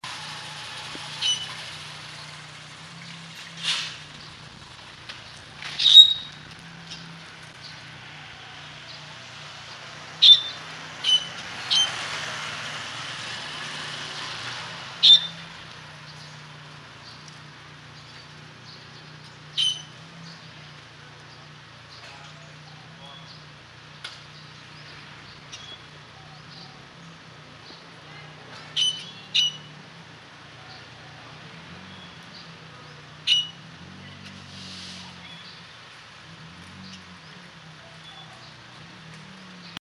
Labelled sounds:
Asian Glossy Starling (Aplonis panayensis)
- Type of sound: call
- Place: Phuket, Amphoe Mueang Phuket, Chang Wat Phuket, Thailand
- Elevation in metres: 10
- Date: 2019-03-03 14:39
- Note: Several birds seen at nesting site in building shared with Columba livia